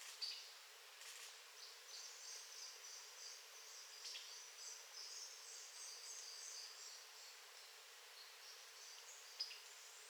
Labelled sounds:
Fiery-throated Fruiteater (Pipreola chlorolepidota)
- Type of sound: call